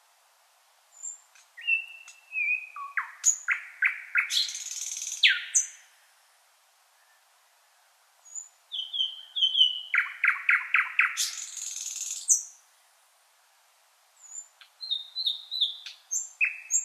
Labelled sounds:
Thrush Nightingale (Luscinia luscinia)
- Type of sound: song